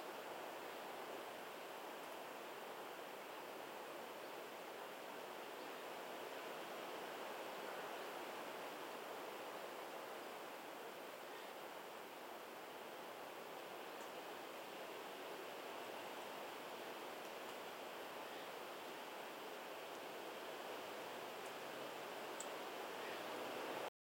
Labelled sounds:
Grey Heron (Ardea cinerea)
- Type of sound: call